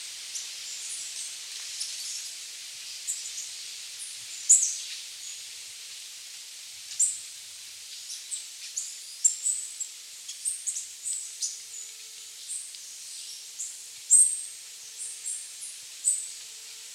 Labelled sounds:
Red-necked Tanager (Tangara cyanocephala)